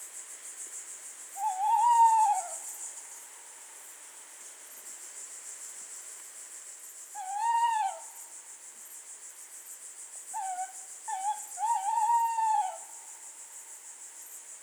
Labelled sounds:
Tawny Owl (Strix aluco)
- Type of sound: alarm call, call, flight call, song
- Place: Lus-la-Croix-Haute, Drôme, Auvergne-Rhône-Alpes, France
- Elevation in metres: 1200
- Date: 2018-08-30 21:00